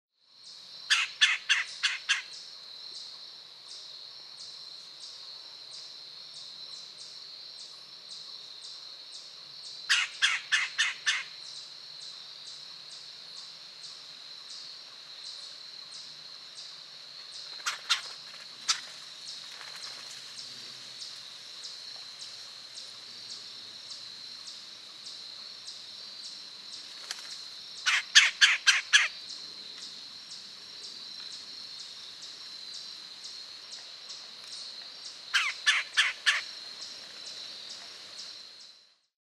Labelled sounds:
Red-bellied Woodpecker (Melanerpes carolinus)
- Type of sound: call
- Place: South River (near Lyndhurst), Augusta County, Virginia, United States
- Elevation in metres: 700
- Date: 2017-10-19 17:00